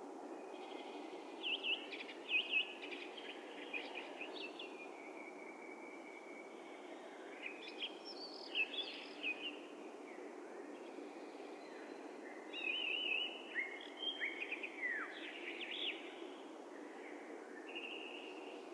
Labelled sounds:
Chinese Blackbird (Turdus mandarinus)
- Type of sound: dawn song